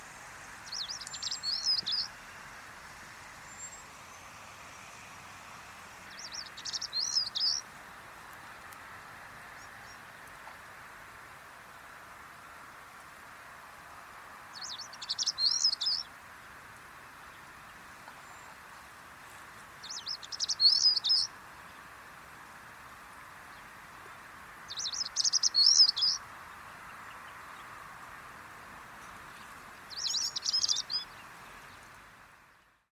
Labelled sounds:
European Stonechat (Saxicola rubicola)
- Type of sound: song
- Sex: male
- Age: adult
- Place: Litoral de Vila Praia de Âncora, Caminha, Viana do Castelo, Portugal
- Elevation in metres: 10
- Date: 2023-03-04 15:35